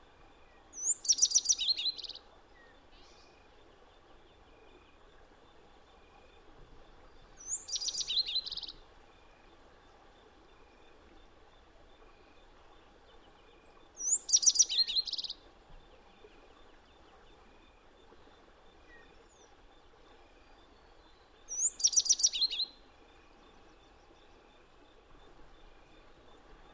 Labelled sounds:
Oaxaca Sparrow (Aimophila notosticta)
- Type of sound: song